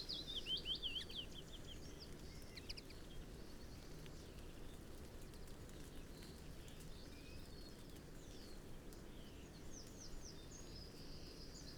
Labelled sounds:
Willow Warbler (Phylloscopus trochilus)
- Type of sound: song